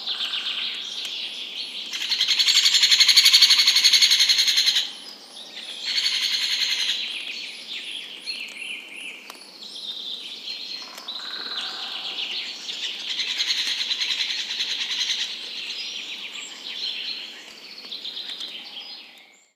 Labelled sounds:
Great Spotted Woodpecker (Dendrocopos major)
- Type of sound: drumming